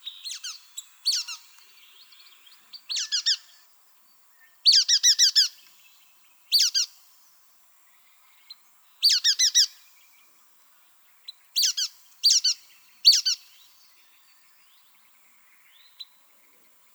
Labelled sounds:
Brown-headed Nuthatch (Sitta pusilla)